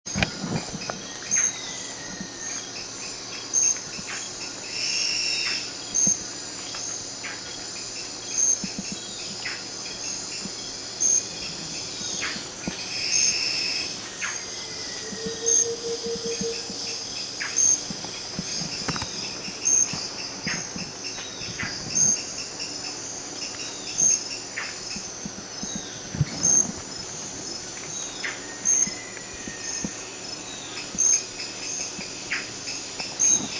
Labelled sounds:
Snethlage's Tody-Tyrant (Hemitriccus minor)
- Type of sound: call, song
- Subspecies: minor
- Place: Serra dos Carajás, PA, Brazil
- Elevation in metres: 100
- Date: 2008-12-01 08:00
- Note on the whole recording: land forest, not seen